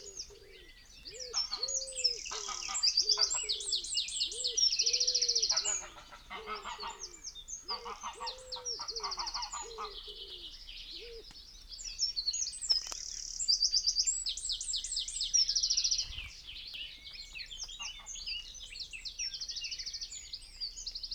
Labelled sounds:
Greylag Goose (Anser anser)